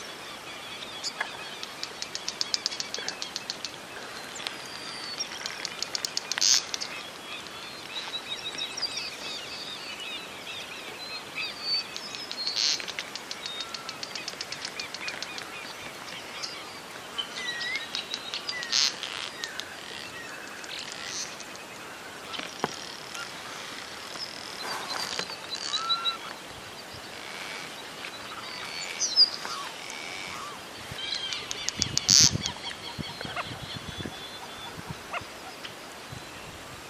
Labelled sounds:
Wren-like Rushbird (Phleocryptes melanops)
- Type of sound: song
- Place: Mostardas, Rio Grande do Sul, Brazil
- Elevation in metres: 10
- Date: 2021-11-09 8:46